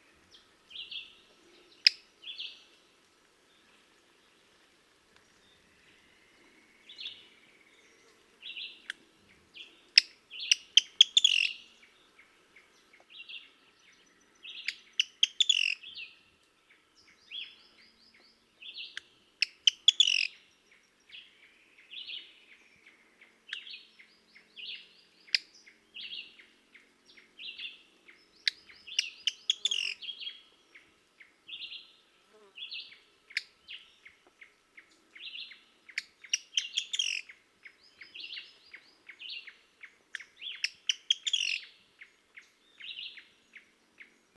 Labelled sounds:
Pearly-vented Tody-Tyrant (Hemitriccus margaritaceiventer)